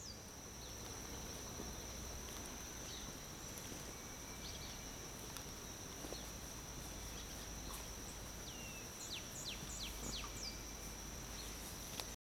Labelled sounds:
Green-backed Sparrow (Arremonops chloronotus)
- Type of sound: song
- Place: Totoca, San Luis, Santa Bárbara, Honduras
- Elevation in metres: 800
- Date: 2012-08-26 08:00